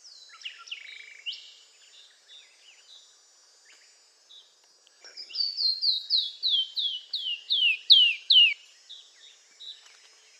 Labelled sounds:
Canyon Wren (Catherpes mexicanus)